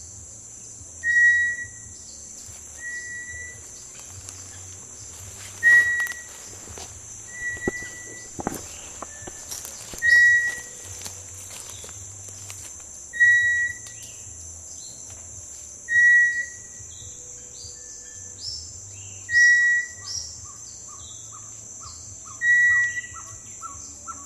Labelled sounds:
Cinereous Tinamou (Crypturellus cinereus)
- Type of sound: song